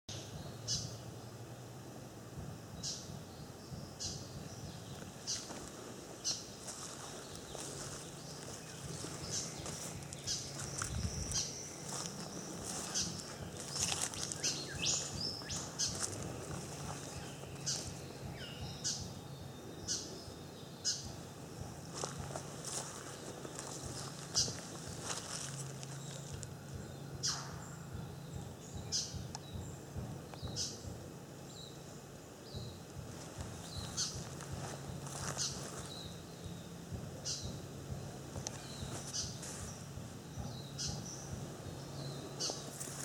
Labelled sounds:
Bower's Shrikethrush (Colluricincla boweri)
- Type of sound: call
- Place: Crater Lakes National Park (near Lake Eacham), Queensland, Australia
- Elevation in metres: 800
- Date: 2014-04-19 15:30
- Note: Circuit Walk to Lake Eacham. Bower's Shrikethrush foraging at waist height